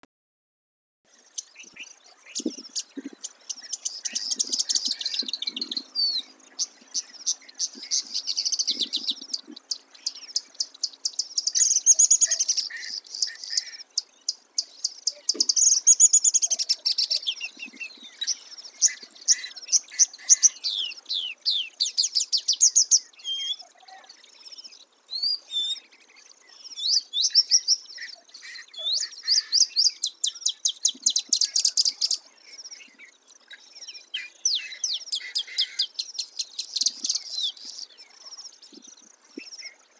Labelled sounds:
Singing Bush Lark (Mirafra cantillans)
- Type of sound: song
- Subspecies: cantillans
- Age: adult
- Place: Khirasara, Rajkot, Gujarat, India
- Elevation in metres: 160
- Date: 2020-08-23 08:40